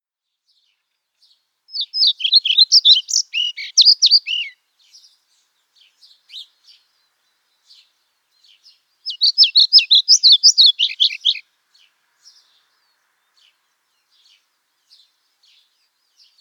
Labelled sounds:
European Pied Flycatcher (Ficedula hypoleuca)
- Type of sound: song
- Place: Staupshaugen, Levanger, Nord-Trøndelag, Norway
- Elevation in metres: 20
- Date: 2015-05-26 06:00